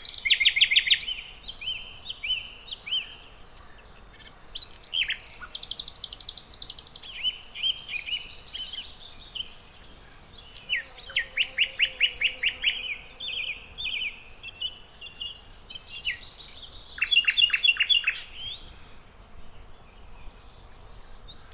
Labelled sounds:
Common Nightingale (Luscinia megarhynchos)
- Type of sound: song